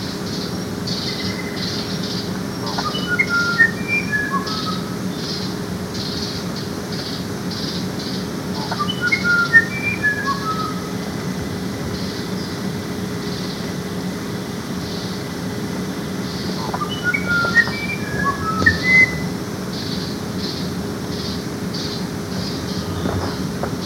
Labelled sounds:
Musician Wren (Cyphorhinus arada)
- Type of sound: song